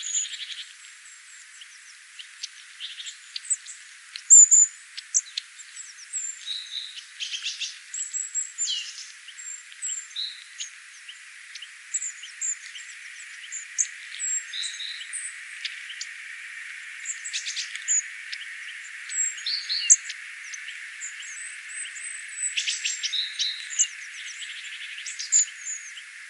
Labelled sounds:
Long-tailed Tit (Aegithalos caudatus)
- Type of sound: call